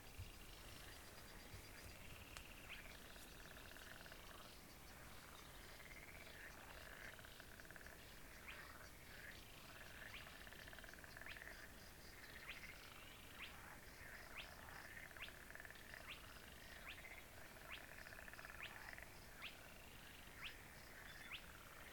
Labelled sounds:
Baillon's Crake (Zapornia pusilla)
- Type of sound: song
- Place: Arrondissement d'Abbeville (near Port-le-Grand), Somme, Hauts-de-France, France
- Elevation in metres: 0
- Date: 2021-07-01 02:55